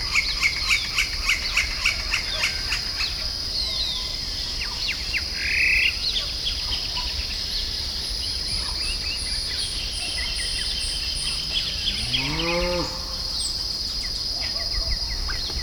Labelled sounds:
Blue-grey Saltator (Saltator coerulescens)
- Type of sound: call